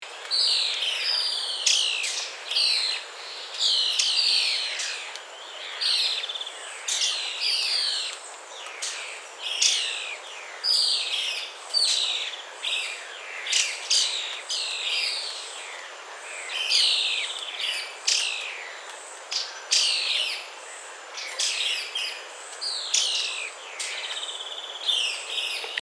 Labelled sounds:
Ocellated Antbird (Phaenostictus mcleannani)
- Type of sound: call
- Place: Ibe Igar Trail, Nusagandi, Panama Province, Panama
- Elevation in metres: 400
- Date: 2009-03-18 09:00
- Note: calls from up to 8 birds at a large antswarm